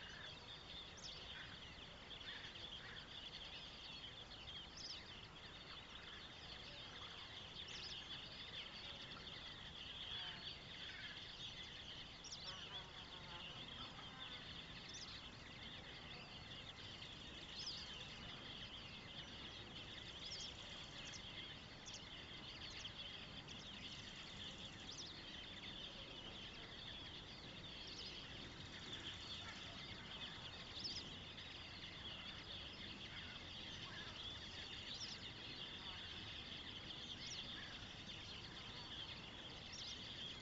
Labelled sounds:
Common Linnet (Linaria cannabina)